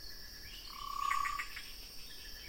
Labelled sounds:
Lühder's Bushshrike (Laniarius luehderi)
- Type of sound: duet, song
- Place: Kinkiizi (near Buhoma), Wilaya ya Kanungu, Mkoa wa Magharibi, Uganda
- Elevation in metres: 1600
- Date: 2005-11-02 13:00